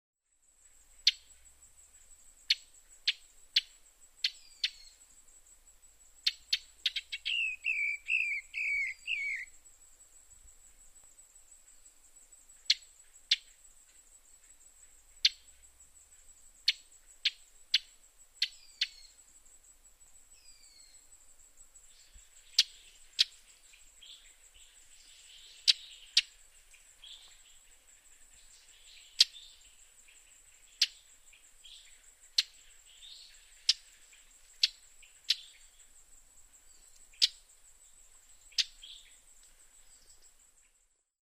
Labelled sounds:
Long-billed Bernieria (Bernieria madagascariensis)
- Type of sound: call, song
- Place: Ankarafantsika NP, Mahajanga, Madagascar
- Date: 2012-10-10 17:30